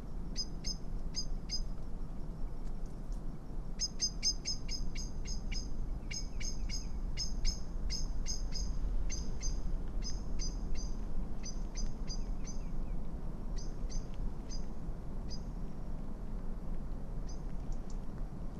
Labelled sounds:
Common Blackbird (Turdus merula)
- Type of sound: call